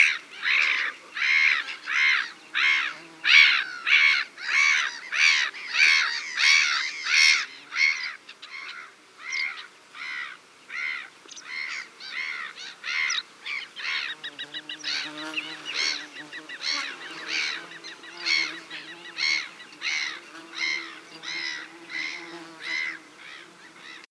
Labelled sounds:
Black-headed Gull (Chroicocephalus ridibundus)
- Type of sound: call
- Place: Gorod Yakutsk, Sakha (Yakutiya) Republits, Russian Federation
- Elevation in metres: 160
- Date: 2017-07-02 14:00